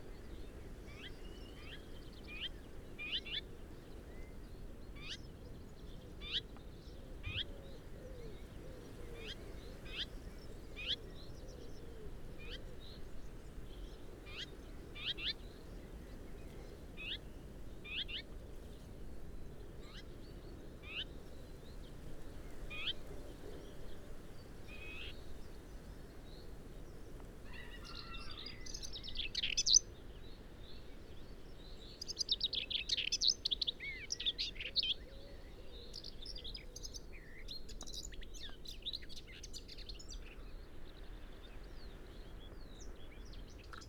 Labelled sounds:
Common Whitethroat (Curruca communis)
- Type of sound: call, song
- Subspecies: communis
- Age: adult
- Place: Ryedale District (near West Heslerton), North Yorkshire, England, United Kingdom
- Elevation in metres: 170
- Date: 2020-05-18 07:34
- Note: Whitethroat call ... song ... dpa 4060s in parabolic to MixPre3 ... not filtered ... background noise